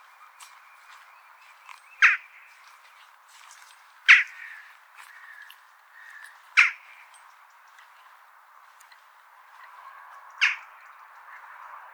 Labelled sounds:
Western Jackdaw (Coloeus monedula)
- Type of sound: call